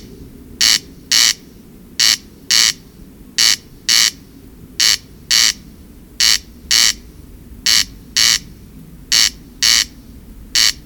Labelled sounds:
Corn Crake (Crex crex)
- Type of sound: song